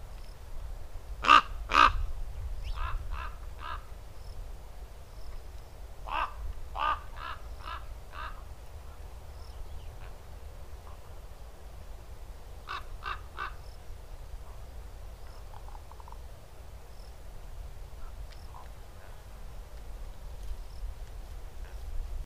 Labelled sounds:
Northern Raven (Corvus corax)